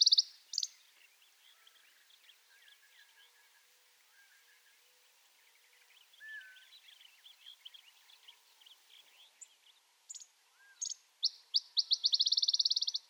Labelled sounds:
Botteri's Sparrow (Peucaea botterii)
- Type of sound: song